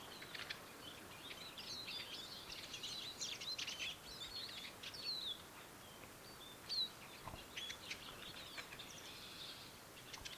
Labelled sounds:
Eurasian Siskin (Spinus spinus)
- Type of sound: call
- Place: Biebrza NP, Gmina Goniądz, Powiat moniecki, podlaskie, Poland
- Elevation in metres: 110
- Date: 2020-01-16 13:20
- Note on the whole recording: flock on alder